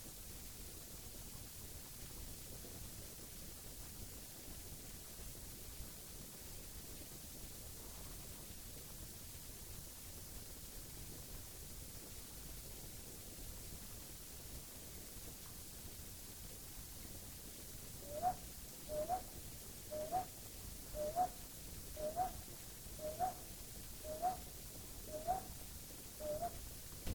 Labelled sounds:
Brown Hawk-Owl (Ninox scutulata)
- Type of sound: call